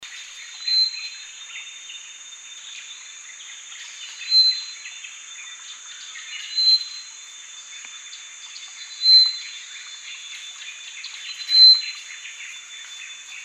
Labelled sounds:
Jameson's Wattle-eye (Platysteira jamesoni)
- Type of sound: song
- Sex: male
- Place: Rondo Retreat garden and nearby trail system, Kakamega Forest, Kakamega County, Kenya
- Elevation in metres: 1600
- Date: 2018-11-24 11:37